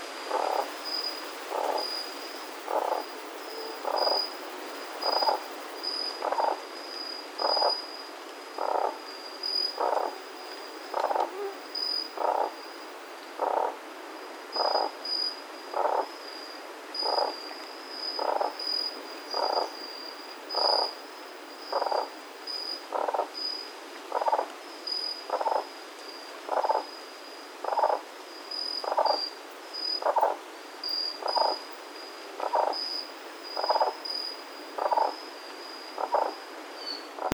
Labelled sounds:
Seychelles Scops Owl (Otus insularis)
- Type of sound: song